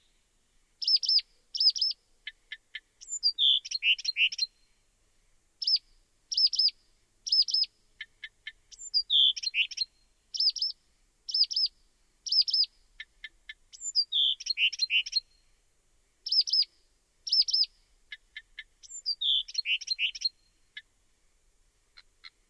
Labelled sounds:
Blyth's Reed Warbler (Acrocephalus dumetorum)
- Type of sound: song